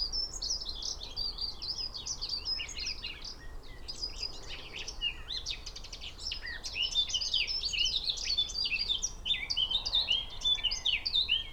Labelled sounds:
Eurasian Blackcap (Sylvia atricapilla)
- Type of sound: song